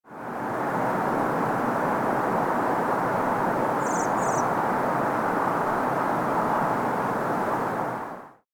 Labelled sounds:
Common Blackbird (Turdus merula)
- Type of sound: flight call, nocturnal flight call
- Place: Pihlajamäki, Helsinki, Uusimaa, Finland
- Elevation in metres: 40
- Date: 2018-10-20 00:14